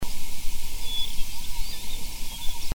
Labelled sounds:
Desert Wheatear (Oenanthe deserti)
- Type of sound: song
- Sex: male
- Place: Hanle, India
- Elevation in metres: 4300
- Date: 2023-06-15 07:30